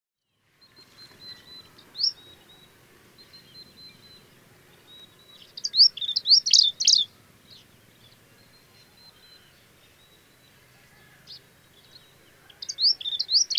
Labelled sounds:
Rufous-fronted Prinia (Prinia buchanani)